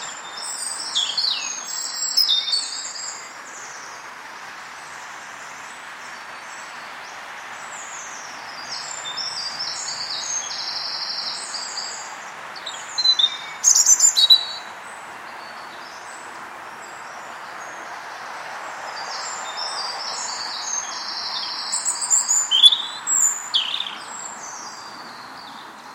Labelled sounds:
European Robin (Erithacus rubecula)
- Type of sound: song
- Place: Woluwe-Saint-Pierre, Bruxelles, Belgium
- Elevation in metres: 50
- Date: 2015-06-14 08:33